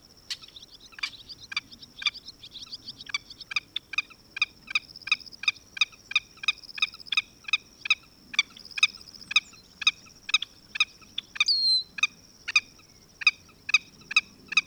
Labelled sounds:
Willet (Tringa semipalmata)